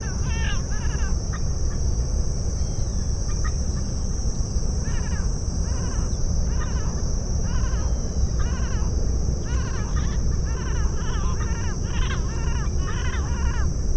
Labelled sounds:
Yellow-headed Amazon (Amazona oratrix)
- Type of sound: call
- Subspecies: oratrix
- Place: Minatitlan, refineria de SAnta Alejandrina, Veracruz, Mexico
- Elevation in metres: 40
- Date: 2015-12-09 09:00